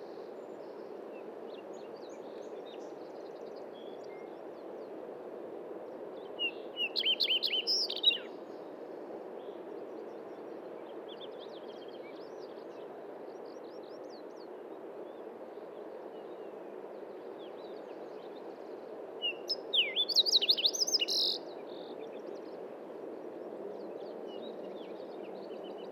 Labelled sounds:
Thick-billed Fox Sparrow (Passerella megarhyncha)
- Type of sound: song